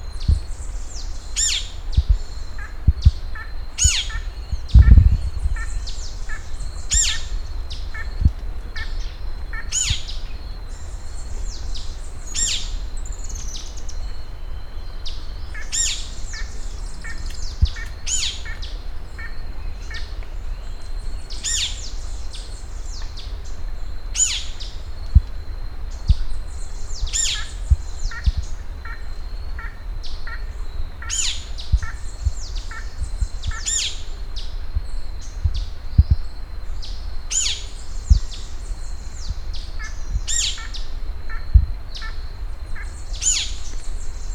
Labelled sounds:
Black-throated Grosbeak (Saltator fuliginosus)
- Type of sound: call